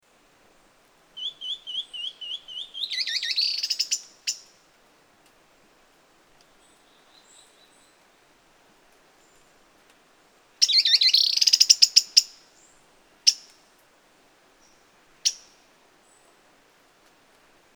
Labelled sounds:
Grey-throated Leaftosser (Sclerurus albigularis)
- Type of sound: call
- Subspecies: zamorae
- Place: Puerto Minero, Zamora-Chinchipe, Ecuador
- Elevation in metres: 1350
- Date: 2012-04-05 08:00
- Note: chatter calls in response to playback from the same bird as XC108392; this version of the chatter has some song-like notes leading up to the chatter